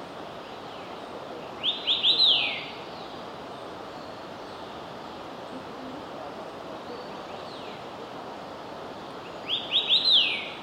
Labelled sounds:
White-eared Sibia (Heterophasia auricularis)
- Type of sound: song